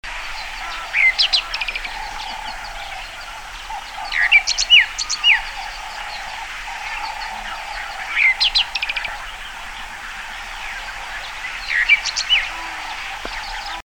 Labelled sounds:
Groundscraper Thrush (Turdus litsitsirupa)
- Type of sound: song
- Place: Monte Christo, Joe's place, Namibia
- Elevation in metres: 1400
- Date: 2013-11-02 06:11